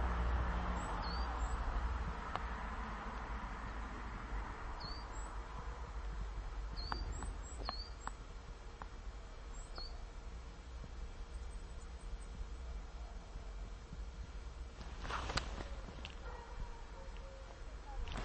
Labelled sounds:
Coal Tit (Periparus ater)
- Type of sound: call